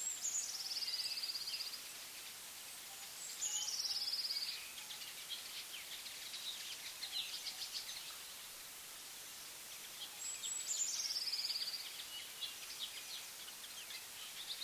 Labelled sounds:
Eurasian Blue Tit (Cyanistes caeruleus)
- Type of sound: song